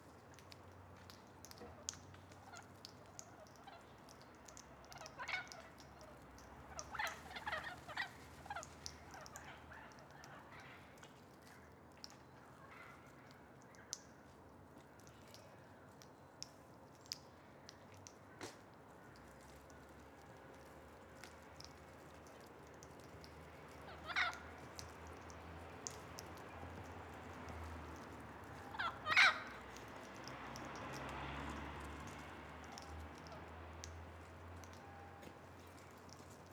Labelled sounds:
Yellow-headed Amazon (Amazona oratrix)
- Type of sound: begging call, call, flight call
- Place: Stuttgart, Baden-Württemberg, Germany
- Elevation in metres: 220
- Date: 2018-11-25 10:05
- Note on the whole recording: Finally it's foraging time... 10-15 Yellow-headed Amazons are perched on a hornbeam, cracking seeds. The youngest juvenile, offspring of Tom & Blaubäckchen and early bird at the night roost, can be heard begging. No more playful squabbeling this time, priority is food. Not exact location. Cut 4 of 4. High-pass filter 75 Hz 48 dB. Guide: Bianca Hahn. "Swabian" Yellow-headed Amazon (Amazona oratrix) in Stuttgart / Germany